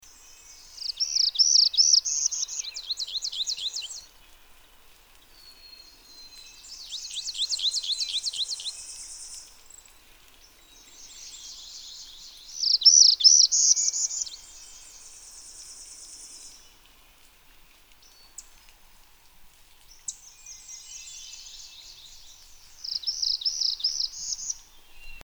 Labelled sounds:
Northern Parula (Setophaga americana)
- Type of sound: song
- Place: Aroostook NWR, Aroostook Co., Maine, United States
- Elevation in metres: 230
- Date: 2011-05-29 19:40